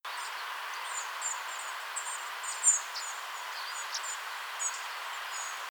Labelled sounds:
Hawfinch (Coccothraustes coccothraustes)
- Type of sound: flight call
- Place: Baikal Ringing Station, Tankhoy, Irkutsk, Russian Federation
- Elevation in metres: 440
- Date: 2018-05-16 05:44